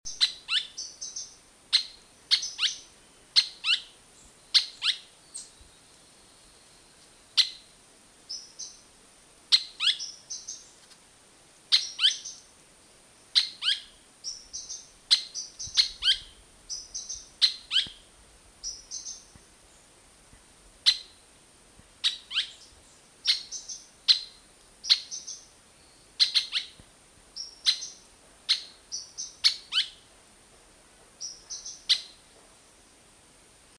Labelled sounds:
White-eyed Foliage-gleaner (Automolus leucophthalmus)
- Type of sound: call
- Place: Atibaia, SP, Brazil
- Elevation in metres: 950
- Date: 2012-08-20 0:33